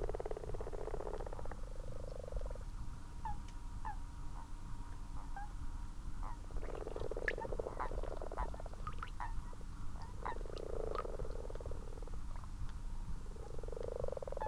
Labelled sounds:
Common Frog (Rana temporaria)
- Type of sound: advertisement call